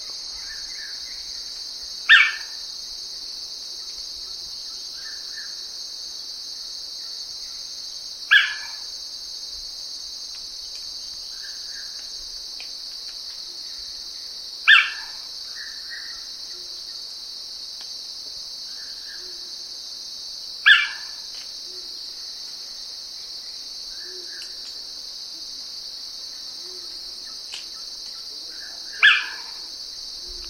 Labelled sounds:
Elegant Pitta (Pitta elegans)
- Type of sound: call
- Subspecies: maria
- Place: Sumba - forest patch km 51, Indonesia
- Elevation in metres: 650
- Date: 2015-07-08 09:00